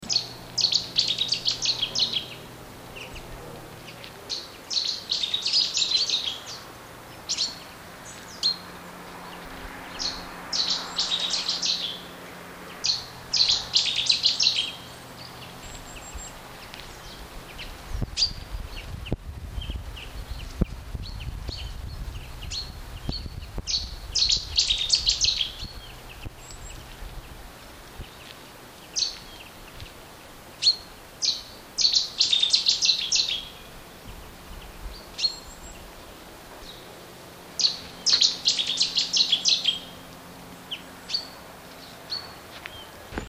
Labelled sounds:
Cetti's Warbler (Cettia cetti)
- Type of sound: Some wind carrying noise from a road, song
- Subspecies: cetti
- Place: Biscarrosse, Landes, Aquitaine, France
- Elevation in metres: 20
- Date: 2013-10-11 11:30
- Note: Bird singing loudly, hidden among the aquatic vegetation near a stream between two lakes